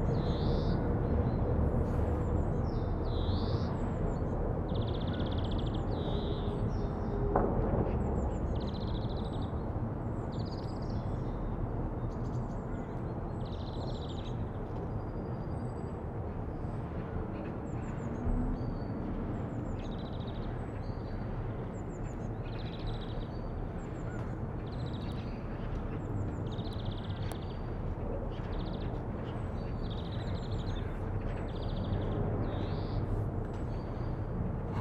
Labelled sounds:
European Greenfinch (Chloris chloris)
- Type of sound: song
- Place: L'vivs'ka city council (near L'viv), Lviv Oblast, Ukraine
- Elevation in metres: 340
- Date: 2024-03-08 10:00